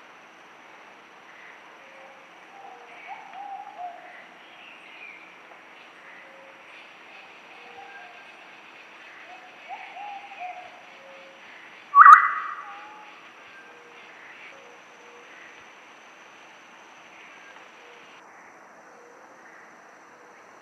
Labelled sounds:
Black-capped Tinamou (Crypturellus atrocapillus)
- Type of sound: song